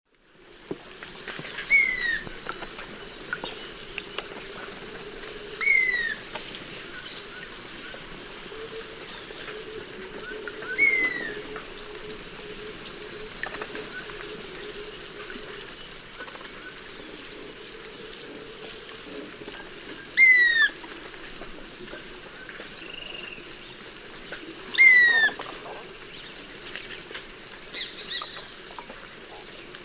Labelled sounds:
Swainson's Flycatcher (Myiarchus swainsoni)
- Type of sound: calls, song?
- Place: Orellana: Laguna Añangu ('Napo Wildlife Center'), s-bank Río Napo, Ecuador
- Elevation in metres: 230